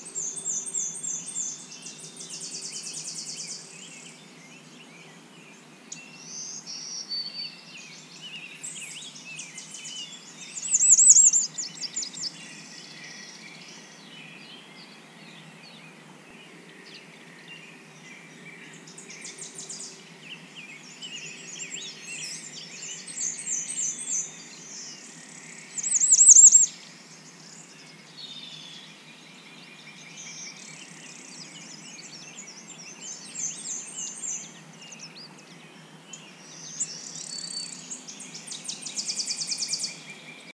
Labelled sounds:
Bay-breasted Warbler (Setophaga castanea)